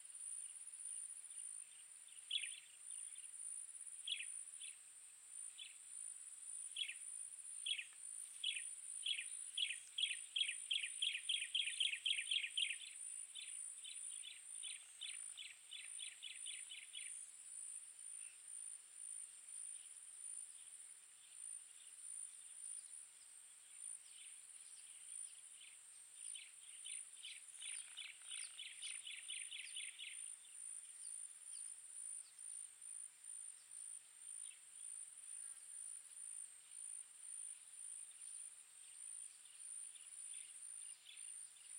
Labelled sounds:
Little Rush Warbler (Bradypterus baboecala)
- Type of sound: song